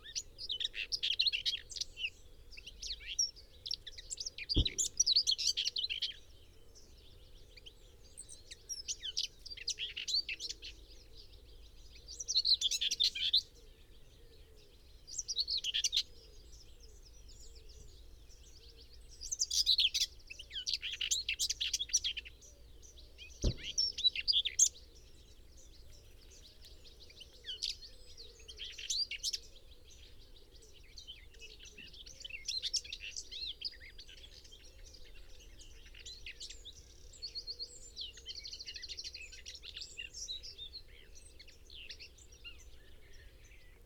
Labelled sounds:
Common Whitethroat (Curruca communis)
- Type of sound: song